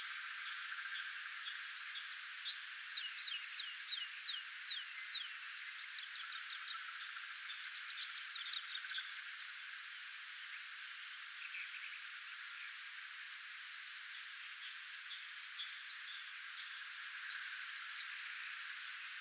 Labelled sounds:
Great Tit (Parus major)
- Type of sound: call